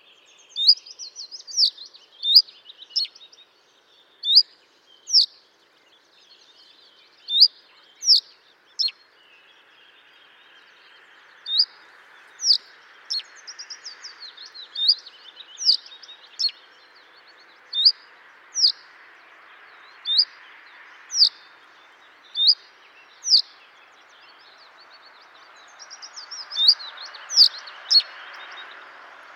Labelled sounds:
Common Reed Bunting (Emberiza schoeniclus)
- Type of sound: song